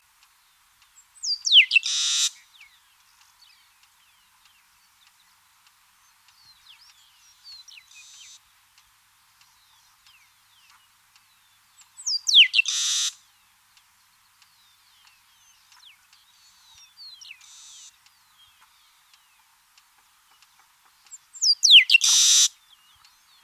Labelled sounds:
Peruvian Meadowlark (Leistes bellicosus)
- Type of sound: song